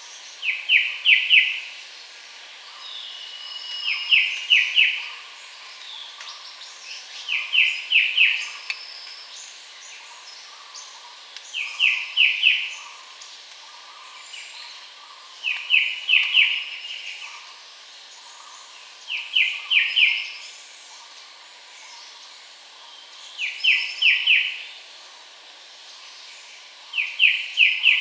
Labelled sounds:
Blyth's Shrike-babbler (Pteruthius aeralatus)
- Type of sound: song